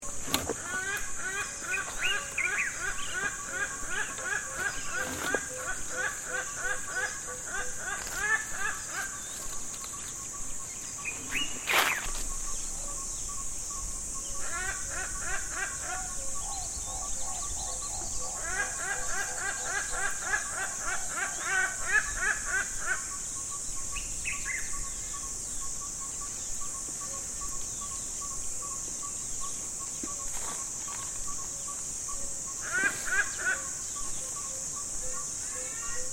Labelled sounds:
Black-and-white-casqued Hornbill (Bycanistes subcylindricus)
- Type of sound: song
- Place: Mbam et Djerem National Park, main forest transect, ecotone savanna-forest, Cameroon
- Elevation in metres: 800
- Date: 2019-03-06 09:00
- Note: Same male as XC468036, but five minutes later